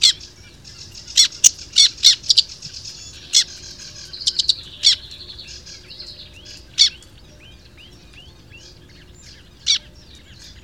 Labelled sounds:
Sedge Warbler (Acrocephalus schoenobaenus)
- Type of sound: call